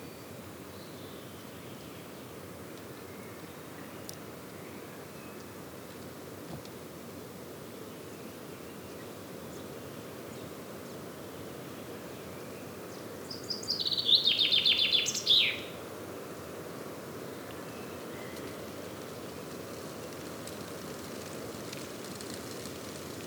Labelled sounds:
Common Chaffinch (Fringilla coelebs)